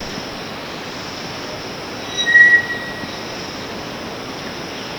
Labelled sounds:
Spangled Drongo (Dicrurus bracteatus)
- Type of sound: call
- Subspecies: atrocaeruleus
- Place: Kali Batu Putih, Halmahera, Indonesia
- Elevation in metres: 90
- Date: 1997-08-03